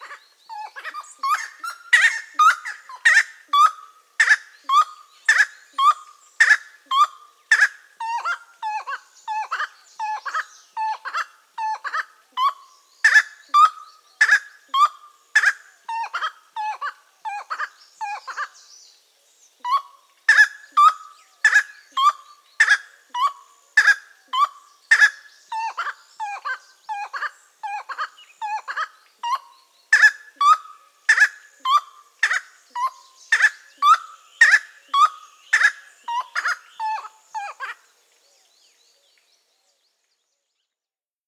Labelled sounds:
Grey-cowled Wood Rail (Aramides cajaneus)
- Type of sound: song
- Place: Mana Dulce, Cundinamarca, Colombia
- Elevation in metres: 380
- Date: 2020-04-14 08:00